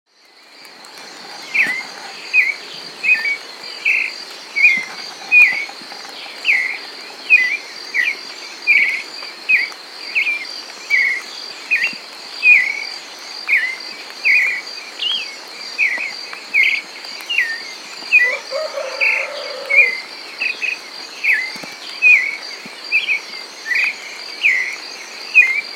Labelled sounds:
Maranon Thrush (Turdus maranonicus)
- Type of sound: song
- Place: Palanda, Zamora Chinchipe, Ecuador
- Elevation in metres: 1300
- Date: 2016-02-23 06:30